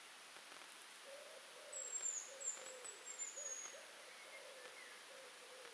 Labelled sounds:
Hazel Grouse (Tetrastes bonasia)
- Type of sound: song
- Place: Arrondissement de Saint-Claude (near Bellefontaine), Jura, Bourgogne-Franche-Comté, France
- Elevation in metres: 1300
- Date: 2022-04-27 18:00